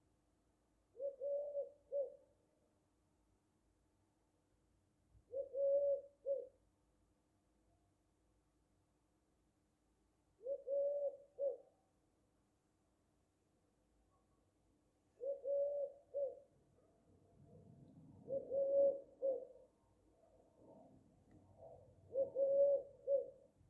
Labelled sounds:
Eurasian Collared Dove (Streptopelia decaocto)
- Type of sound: call
- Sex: female
- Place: Nieuw-Vennep, Haarlemmermeer, Noord-Holland, Netherlands
- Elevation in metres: 0
- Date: 2022-01-07 10:00